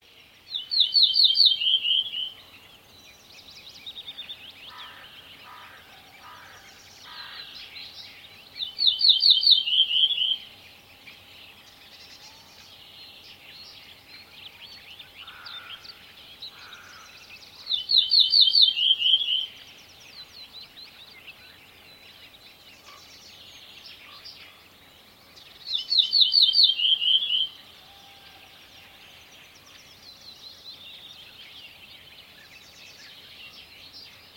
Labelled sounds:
Ortolan Bunting (Emberiza hortulana)
- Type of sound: song
- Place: Hiu, Uusikaupunki, Southwest Finland, Finland
- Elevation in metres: 0
- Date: 2009-06-20 07:00